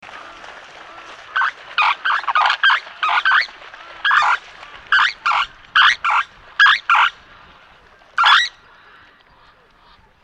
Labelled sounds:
Wattled Crane (Grus carunculata)
- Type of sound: call
- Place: Lake Boyo marshes, Ethiopia
- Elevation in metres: 1900
- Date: 2015-01-09 16:50
- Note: calls from two or three of a flock of ten birds flushing a short distance on a large, shallow marshy pool at the edge of agricultural fields